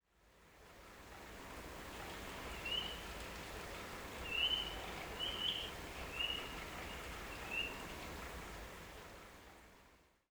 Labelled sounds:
Grey-tailed Tattler (Tringa brevipes)
- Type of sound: call, flight call, nocturnal flight call
- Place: Tianlin Community, Shanghai, China
- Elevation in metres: 10
- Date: 2023-05-09 00:07
- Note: unattended recording, urban habitat originally ID as Terek Sandpiper, more likely Grey-tailed Tattler